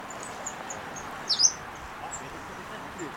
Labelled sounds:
Hume's Leaf Warbler (Phylloscopus humei)
- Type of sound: call
- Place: Zürichhorn, Zürich, Switzerland
- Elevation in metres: 400
- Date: 2019-11-17 14:30
- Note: Vagrant, 2nd record for Switzerland if accepted by the rarities committee